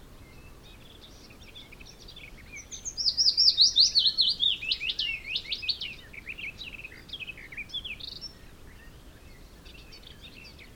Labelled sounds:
Willow Warbler (Phylloscopus trochilus)
- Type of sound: song